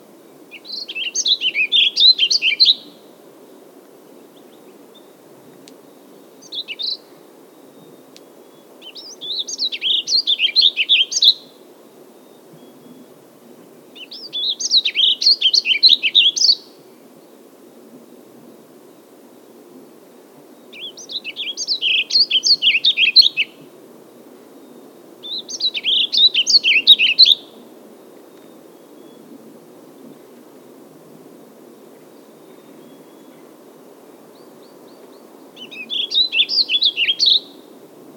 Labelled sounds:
Warbling Vireo (Vireo gilvus)
- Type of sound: song
- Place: Big Rock Creek Road, San Gabriel Mountains, Los Angeles County, California, United States
- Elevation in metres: 1800
- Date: 2019-06-02 14:13
- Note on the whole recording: Recorded along a canyon bottom with canyon live oak, incense cedar, bigcone Dougas-fir, and bigleaf maple. Recorded at a range of about 5 meters. Equipment: Sony PCM-M10, Sennheiser ME62, and a Telinga 22 inch parabola hand-held